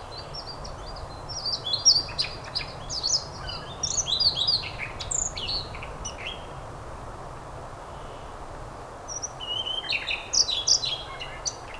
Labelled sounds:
Siberian Rubythroat (Calliope calliope)
- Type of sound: song